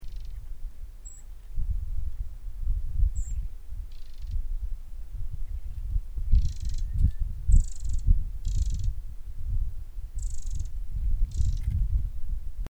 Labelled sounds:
Eurasian Wren (Troglodytes troglodytes)
- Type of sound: call
- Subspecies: zetlandicus
- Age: adult, juvenile
- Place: Biggings, Shetland Islands, Scotland, United Kingdom
- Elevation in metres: 20
- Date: 2022-08-31 11:00
- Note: Calls from juveniles and adults of family in small plantation